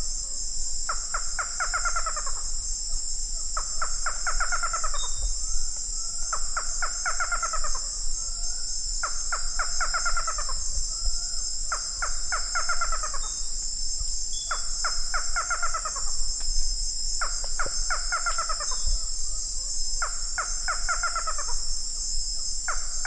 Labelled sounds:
Cryptic Forest Falcon (Micrastur mintoni)
- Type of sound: call